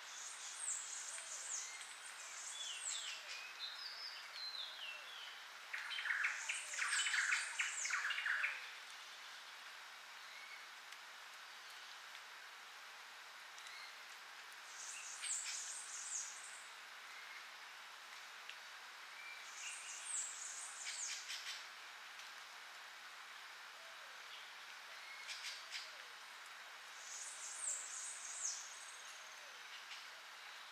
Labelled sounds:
Bananaquit (Coereba flaveola)
- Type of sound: song